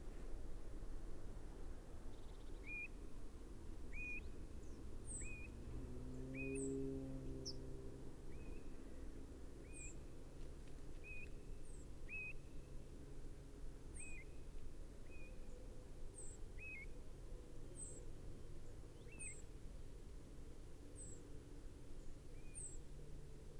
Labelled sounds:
European Golden Plover (Pluvialis apricaria)
- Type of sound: call
- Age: adult
- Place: Ryedale District (near West Lutton), North Yorkshire, England, United Kingdom
- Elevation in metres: 90
- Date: 2022-09-01 07:01
- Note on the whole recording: Golden plover call ... not edited ... background noise